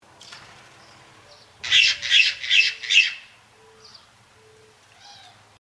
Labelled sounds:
California Scrub Jay (Aphelocoma californica)
- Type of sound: call
- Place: Nevada (near Sparks), Washoe County, Nevada, United States
- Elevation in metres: 1400
- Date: 2019-05-02 15:30